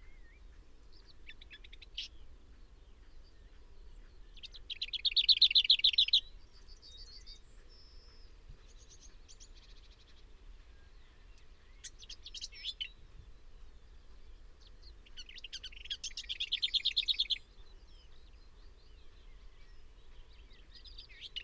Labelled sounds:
Lesser Whitethroat (Curruca curruca)
- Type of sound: song